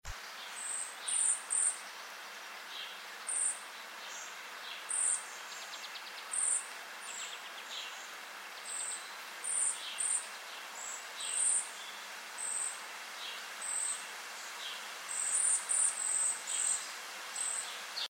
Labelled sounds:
Cedar Waxwing (Bombycilla cedrorum)
- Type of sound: call
- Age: juvenile
- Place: Elkins Park, PA, United States
- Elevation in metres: 50
- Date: 2009-07-09